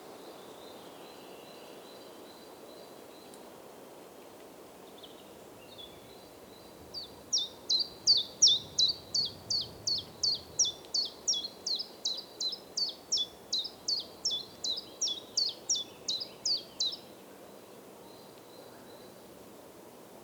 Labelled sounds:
Common Chiffchaff (Phylloscopus collybita)
- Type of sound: song